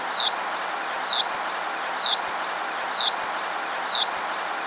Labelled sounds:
Hutton's Vireo (Vireo huttoni)
- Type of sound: song
- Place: Calliope Corner (Hoyer residence), United States
- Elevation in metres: 120
- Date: 2021-03-30 07:14
- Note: This is mimicry of Hutton's Vireo by Purple Finch, and I copied and pasted the bit of mimicry in a pattern to illustrate this and make the ID more obvious